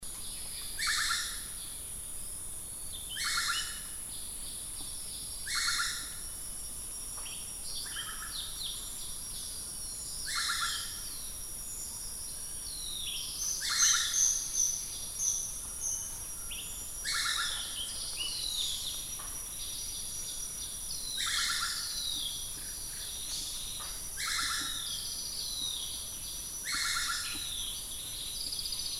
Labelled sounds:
Great Slaty Woodpecker (Mulleripicus pulverulentus)
- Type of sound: call
- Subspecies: pulverulentus
- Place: Taman Negara, Pahang, Malaysia
- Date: 2010-06-14 12:15